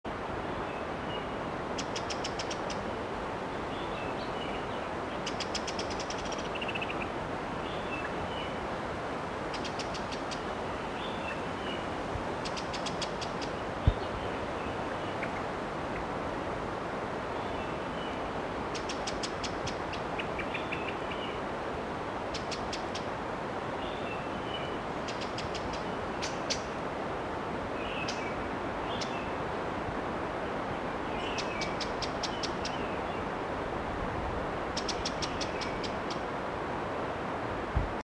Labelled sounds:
Brown-headed Thrush (Turdus chrysolaus)
- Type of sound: alarm call
- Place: Yuzhno-Sakhalinsk, Gorod Yuzhno-Sakhalinsk, Sakhalinskaya oblast', Russian Federation
- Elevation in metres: 240
- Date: 2013-07-26 22:00